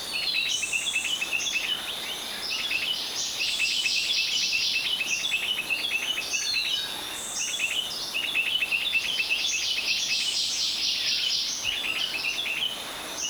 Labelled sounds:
Dapple-throat (Arcanator orostruthus)
- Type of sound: song